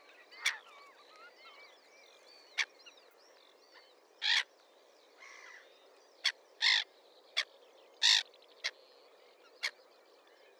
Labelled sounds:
Black-headed Gull (Chroicocephalus ridibundus)
- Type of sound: call
- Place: Arrondissement des Sables-d'Olonne (near La Barre-de-Monts), Vendée, Pays de la Loire, Lim02, Le Marais Neuf, France
- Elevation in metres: 0
- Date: 2021-04-23 08:27